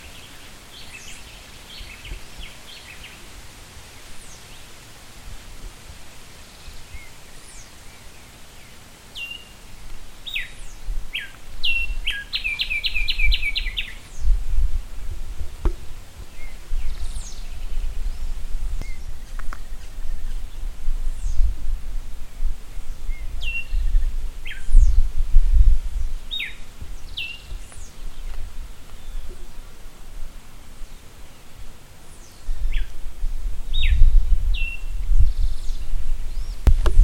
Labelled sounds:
Black-striped Sparrow (Arremonops conirostris)
- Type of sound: song